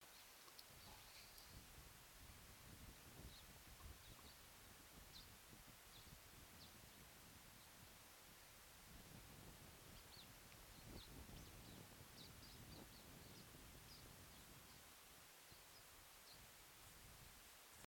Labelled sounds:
Sinai Rosefinch (Carpodacus synoicus)
- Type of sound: call
- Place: AlMu'tadil, AlUla, Al Madinah Province, Saudi Arabia
- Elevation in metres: 850
- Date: 2020-12-30 08:00